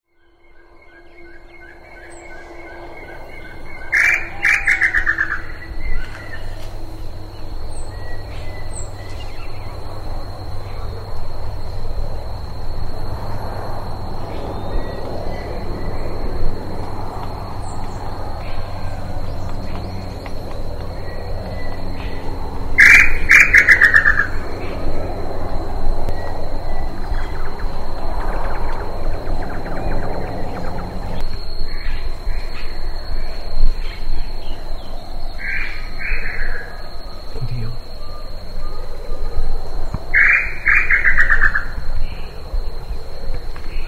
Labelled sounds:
Tataupa Tinamou (Crypturellus tataupa)
- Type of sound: call
- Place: Chapada dos Guimarães, Mato Grosso state, Brazil
- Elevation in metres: 700
- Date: 2011-06-08 06:35